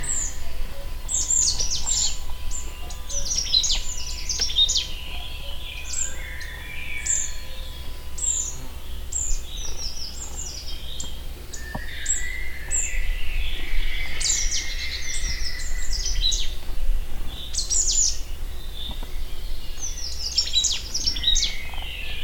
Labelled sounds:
Marsh Tit (Poecile palustris)
- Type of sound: call
- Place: Villavallelonga, Provincia dell'Aquila, Abruzzo, Italy
- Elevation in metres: 950
- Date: 2023-05-12 09:30